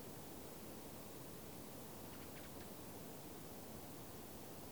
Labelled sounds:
Ring Ouzel (Turdus torquatus)
- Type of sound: flight call
- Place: Arnhem, Arnhem, Gelderland, Netherlands
- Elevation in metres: 10
- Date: 2017-10-18 01:40